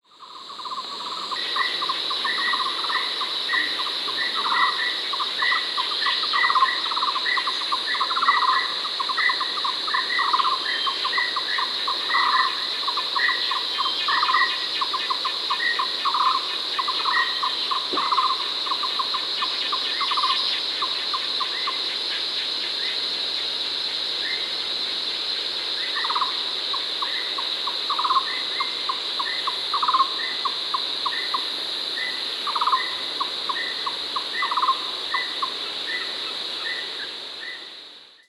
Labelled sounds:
Yellow-crowned Barbet (Psilopogon henricii)
- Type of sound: song
- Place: Danum Valley Field Centre, Danum Valley, Sabah, Borneo, Malaysia
- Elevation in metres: 160
- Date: 2013-12-26 14:19